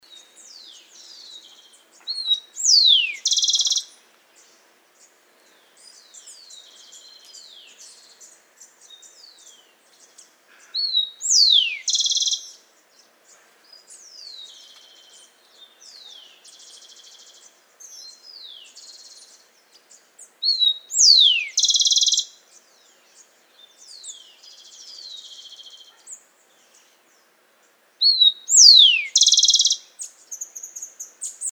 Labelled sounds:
Rufous-collared Sparrow (Zonotrichia capensis)
- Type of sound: song
- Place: Puembo, Distrito Metropolitano de Quito, Pichincha, Ecuador
- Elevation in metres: 2500
- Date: 2016-02-21 07:30
- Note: Natural song from a bird about 3m up in small tree on hotel grounds